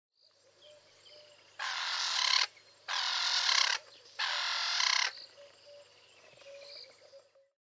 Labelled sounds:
Ring-necked Dove (Streptopelia capicola)
- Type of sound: call
- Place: Letaba area, Kruger National Park, Limpopo, South Africa
- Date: 2013-02-10 16:00